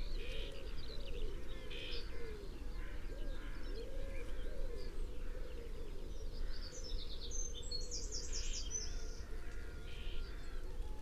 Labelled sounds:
Willow Warbler (Phylloscopus trochilus)
- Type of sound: song